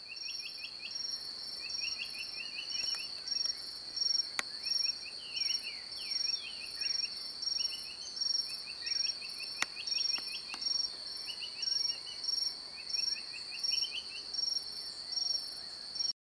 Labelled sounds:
Piratic Flycatcher (Legatus leucophaius)
- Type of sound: call, song
- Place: Alvorada de Minas, Minas Gerais, Brazil
- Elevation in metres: 700
- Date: 2013-11-21 16:30